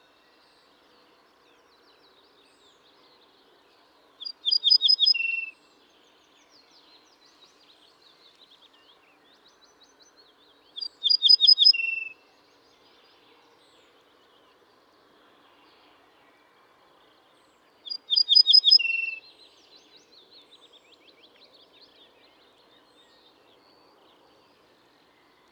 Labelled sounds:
Ortolan Bunting (Emberiza hortulana)
- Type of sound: song